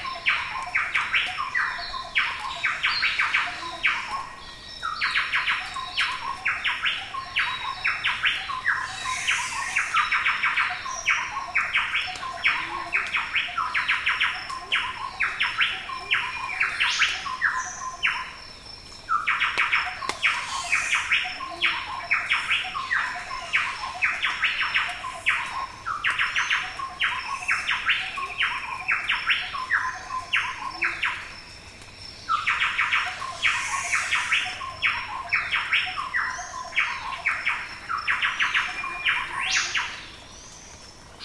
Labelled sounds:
Chowchilla (Orthonyx spaldingii)
- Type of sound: song